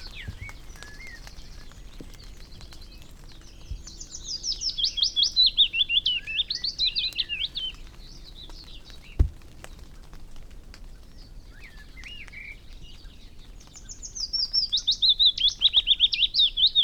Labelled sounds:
Willow Warbler (Phylloscopus trochilus)
- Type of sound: song